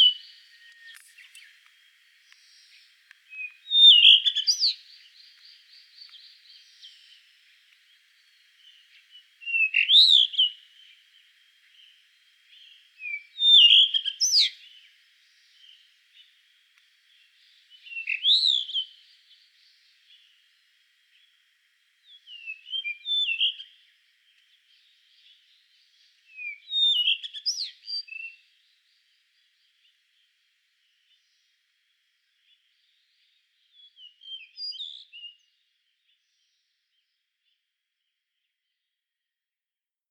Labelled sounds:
Blue Rock Thrush (Monticola solitarius)
- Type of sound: song